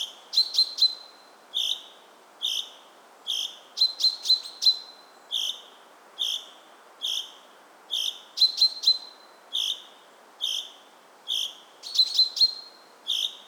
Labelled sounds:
Common Chaffinch (Fringilla coelebs)